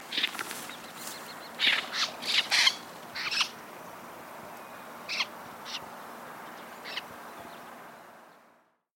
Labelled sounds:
Common Snipe (Gallinago gallinago)
- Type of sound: flight call
- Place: Müntschemier, Erlach District, Canton of Bern, Switzerland
- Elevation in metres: 440
- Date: 2019-10-18 14:30